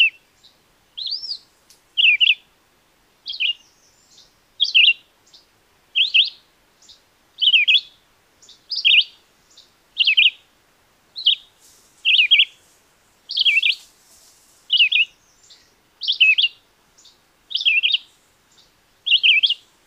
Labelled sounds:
Philadelphia Vireo (Vireo philadelphicus)
- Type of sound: song